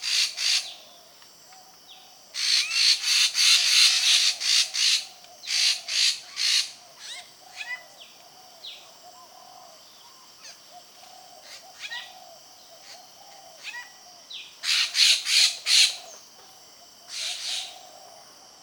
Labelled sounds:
Racket-tailed Treepie (Crypsirina temia)
- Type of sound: call